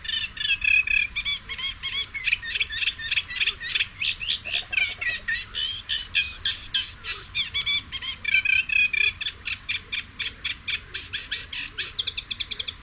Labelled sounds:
Eurasian Reed Warbler (Acrocephalus scirpaceus)
- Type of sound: song